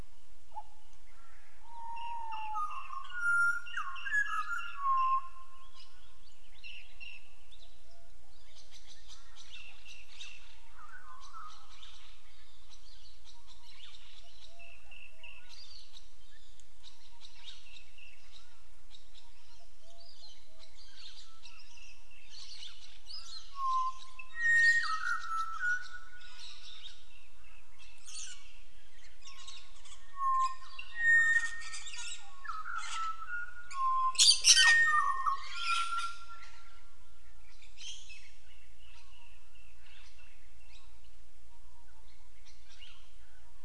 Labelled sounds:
Pied Butcherbird (Cracticus nigrogularis)
- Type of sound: duet, song
- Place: K11, Kakadu, West Arnhem Shire, Northern Territory, Australia
- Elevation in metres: 40
- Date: 2018-05-05 06:50